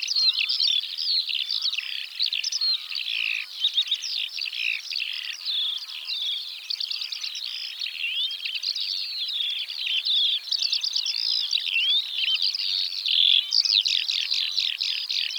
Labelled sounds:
Eurasian Skylark (Alauda arvensis)
- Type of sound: song